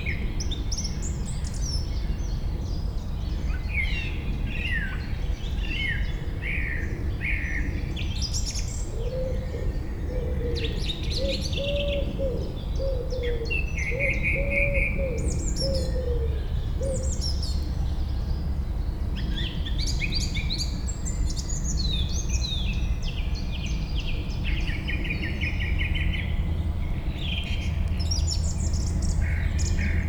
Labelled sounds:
Song Thrush (Turdus philomelos)
- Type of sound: song